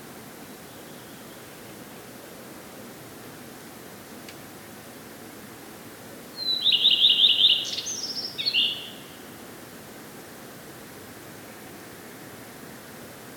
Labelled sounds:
Common Redstart (Phoenicurus phoenicurus)
- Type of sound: song